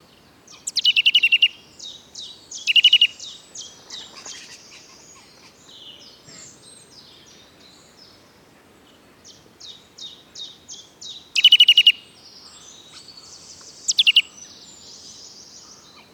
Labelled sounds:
Eurasian Nuthatch (Sitta europaea)
- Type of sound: call
- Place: Bolam, Northumberland, England, United Kingdom
- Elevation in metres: 130
- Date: 1997-03-22 07:00
- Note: excitement call, rapid twit